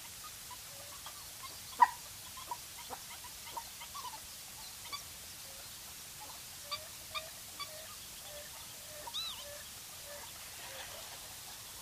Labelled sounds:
Black-winged Stilt (Himantopus himantopus)
- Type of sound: call